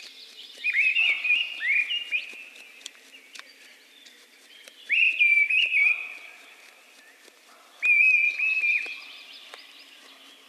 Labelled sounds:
Mistle Thrush (Turdus viscivorus)
- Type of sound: song